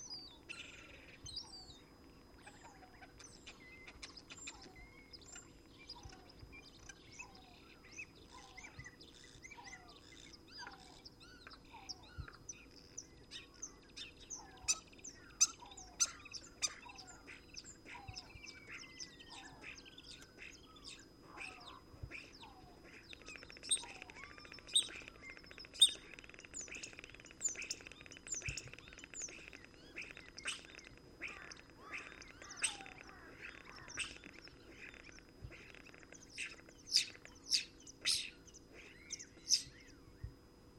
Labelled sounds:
Common Starling (Sturnus vulgaris)
- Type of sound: call